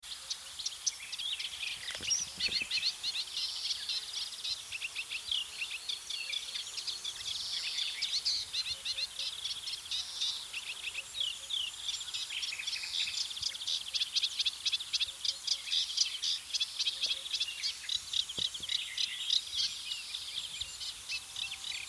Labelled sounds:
Eurasian Reed Warbler (Acrocephalus scirpaceus)
- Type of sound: song
- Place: Tierra de Alba, Salamanca (near Alba de Tormes), Salamanca, Castilla y León, Spain
- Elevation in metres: 800
- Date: 2022-06-04 09:00